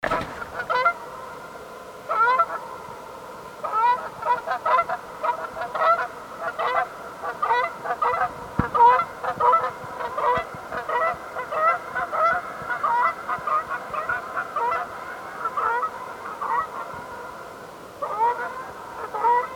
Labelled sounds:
Canada Goose (Branta canadensis)
- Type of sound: flight call
- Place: Dwingelderveld, Drenthe, Netherlands
- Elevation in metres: 5
- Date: 2009-04-03